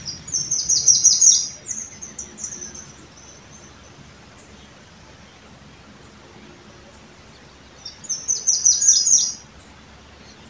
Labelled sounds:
Slate-throated Whitestart (Myioborus miniatus)
- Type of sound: song
- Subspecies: ballux
- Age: adult
- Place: Vereda La Selva, Popayán, Cauca, Colombia
- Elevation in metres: 1860
- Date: 2020-05-09 06:00
- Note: Se editó el audio y se acortaron los intervalos entre vocalizaciones. Borde de bosque ripario, principalmente conformado por roble (Quercus humboldtii)